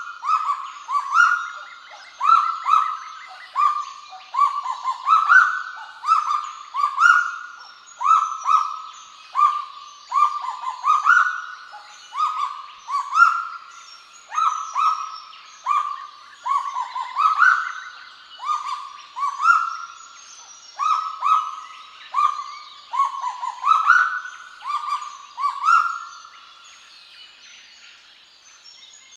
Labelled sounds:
Kagu (Rhynochetos jubatus)
- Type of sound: song